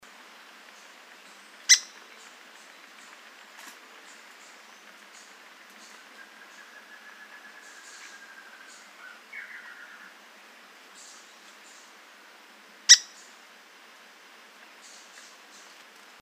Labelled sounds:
White-throated Spadebill (Platyrinchus mystaceus)
- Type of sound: call
- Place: Quebrada Mishquiyacu, Moyobamba, San Martin, Peru
- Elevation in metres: 1050
- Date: 2009-12-22 11:55